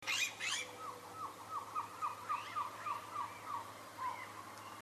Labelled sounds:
Iberian Magpie (Cyanopica cooki)
- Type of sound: flight call
- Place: Praia Dona Ana (near Lagos), Faro, Portugal
- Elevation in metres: 0
- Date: 2019-08-27 06:52